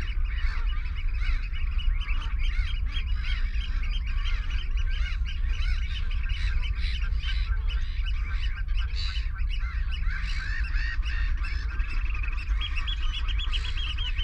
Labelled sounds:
Black-headed Gull (Chroicocephalus ridibundus)
- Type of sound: call